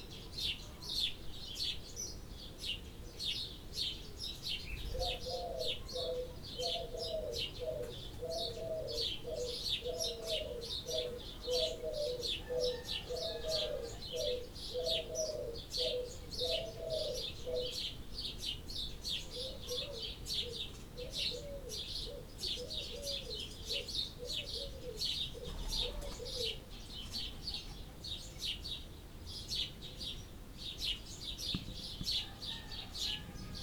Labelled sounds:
Barn Swallow (Hirundo rustica)
- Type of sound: call